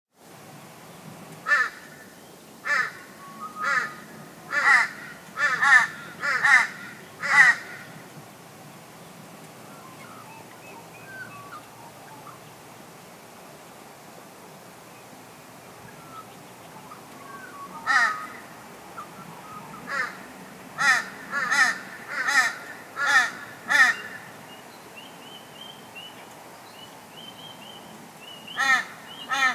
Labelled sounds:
Little Raven (Corvus mellori)
- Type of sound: call
- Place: Craven, Gloucester Shire Council, New South Wales, Australia
- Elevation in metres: 140
- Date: 2019-07-26 10:30